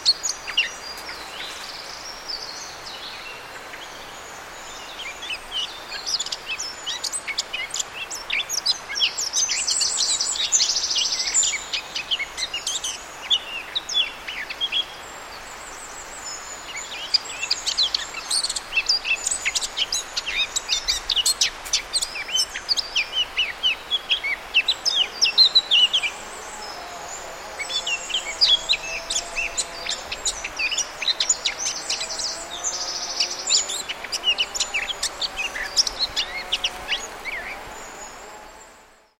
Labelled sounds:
Eurasian Blackcap (Sylvia atricapilla)